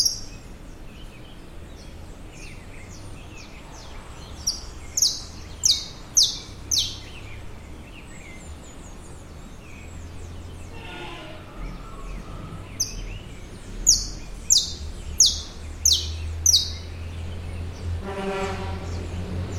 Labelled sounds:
Saffron Finch (Sicalis flaveola)
- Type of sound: song